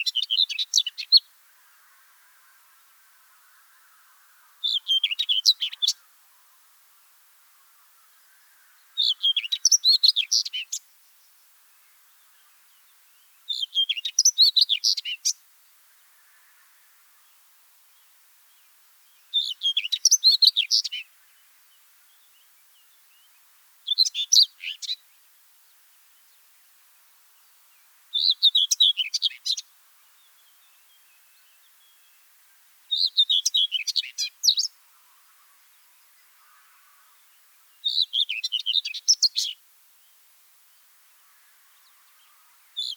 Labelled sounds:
Common Whitethroat (Curruca communis)
- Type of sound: song